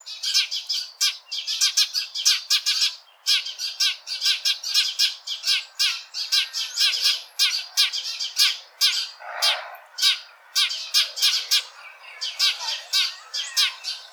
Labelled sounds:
Eurasian Tree Sparrow (Passer montanus)
- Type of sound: call
- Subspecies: malaccensis
- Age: adult
- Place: Bang Tanai (near Tambon Bang Tanai), Amphoe Pak Kret, Chang Wat Nonthaburi, Thailand
- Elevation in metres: 0
- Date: 2024-03-13 12:01